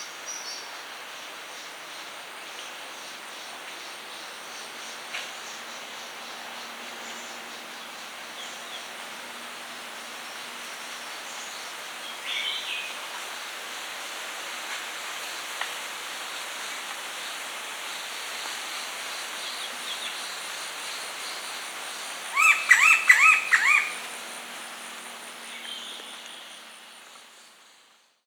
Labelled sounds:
Banded Woodpecker (Chrysophlegma miniaceum)
- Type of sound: call